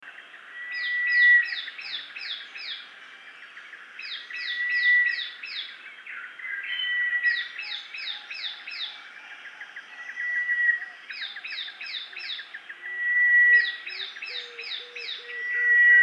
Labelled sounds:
Rubeho Warbler (Scepomycter rubehoensis)
- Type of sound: duet, song
- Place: Kilosa, Morogoro Region, Tanzania
- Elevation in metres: 1900
- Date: 2017-10-14 14:09